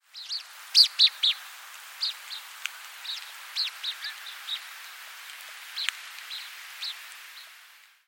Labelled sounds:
Richard's Pipit (Anthus richardi)
- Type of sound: flight call
- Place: Dodo-Ichyotuy, Dzhidinskiy rayon, Buryatiya Republits, Russian Federation
- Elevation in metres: 650
- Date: 2017-05-21 12:30